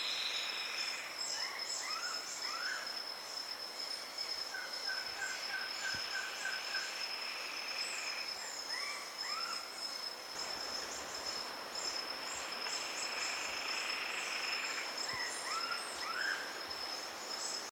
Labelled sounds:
Cryptic Treehunter (Cichlocolaptes mazarbarnetti)
- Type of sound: call, song
- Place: Estação Ecológica de Murici, Murici, Alagoas, Brazil
- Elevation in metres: 580
- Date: 2002-10-12 07:30
- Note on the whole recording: DCB 431-2, natural and after play-back